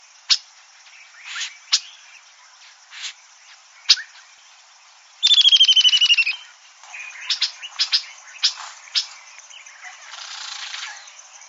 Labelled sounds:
Spectacled Weaver (Ploceus ocularis)
- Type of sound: begging call, call, song, call note, and song, imm. begging call
- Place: Paraa, Murchinson Falls National Park, NW Uganda, Uganda
- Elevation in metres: 800
- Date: 2011-07-12 18:53